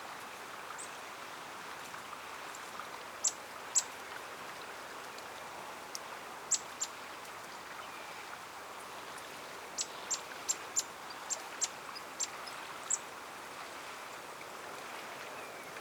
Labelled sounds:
Great Tit (Parus major)
- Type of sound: call